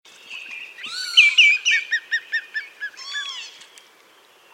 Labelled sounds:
Common Greenshank (Tringa nebularia)
- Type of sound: call, flight call
- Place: Kvelia, Lierne, Trøndelag, Norway
- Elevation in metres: 320
- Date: 2020-06-21 23:35